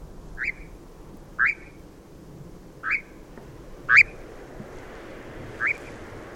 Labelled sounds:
European Nightjar (Caprimulgus europaeus)
- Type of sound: call
- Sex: male
- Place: Perros-Guirec, Cotes-d'Armor, Brittany, France
- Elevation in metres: 50
- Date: 2013-07-26 06:00